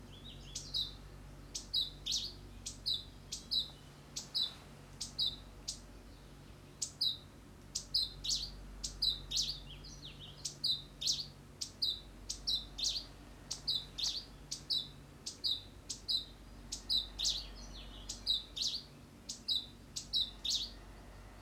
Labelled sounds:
Claudia's Leaf Warbler (Phylloscopus claudiae)
- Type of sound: call
- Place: Wawu Shan (summit), Sichuan, China
- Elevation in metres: 1700
- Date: 2022-06-08 16:50